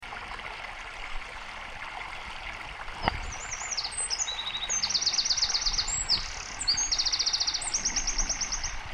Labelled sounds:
Eurasian Wren (Troglodytes troglodytes)
- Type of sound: song
- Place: Gemeinde Weinburg (near Grub), Sankt Pölten-Land, Niederösterreich, Austria
- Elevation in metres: 320
- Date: 2018-04-07 10:30
- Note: Singing in a small mixed forest next to a small brook